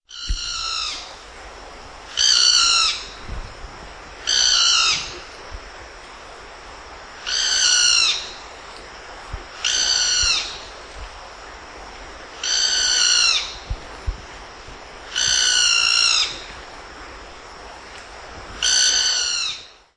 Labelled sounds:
Great Barbet (Psilopogon virens)
- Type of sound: call
- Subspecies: virens
- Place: Heyuan, Guangdong, China
- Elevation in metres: 400
- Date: 2013-07-31 09:00